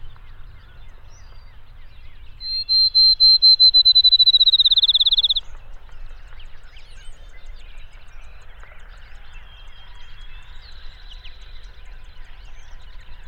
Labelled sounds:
Field Sparrow (Spizella pusilla)
- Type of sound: song